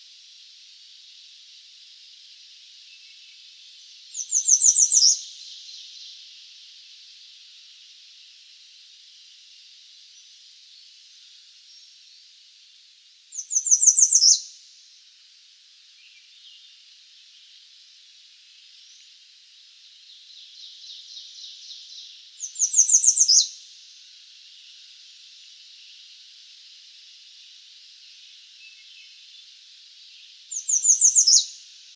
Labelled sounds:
American Redstart (Setophaga ruticilla)
- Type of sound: song